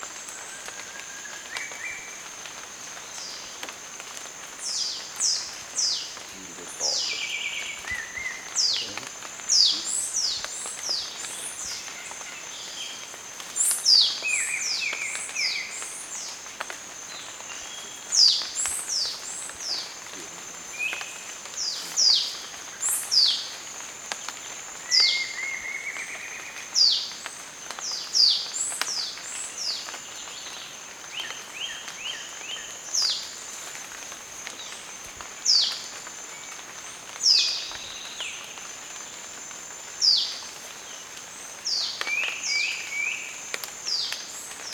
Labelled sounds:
Fulvous Shrike-Tanager (Lanio fulvus)
- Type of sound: song
- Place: Shiripuno Lodge & Shiripuno Research Center, Ecuador
- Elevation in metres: 230
- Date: 2014-02-03 07:30
- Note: Foraging with mixed flocks on the Mirador 2 Trail